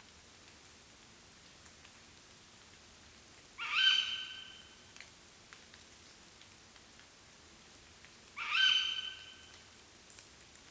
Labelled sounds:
Tawny Owl (Strix aluco)